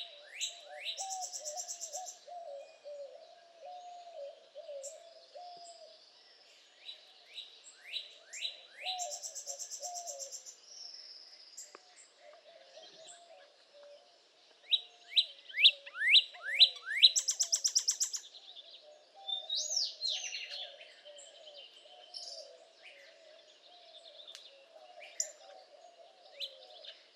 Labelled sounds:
Happy Wren (Pheugopedius felix)
- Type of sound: song